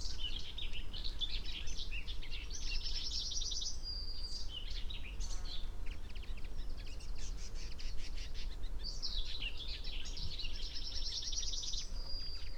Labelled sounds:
Common Whitethroat (Curruca communis)
- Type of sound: song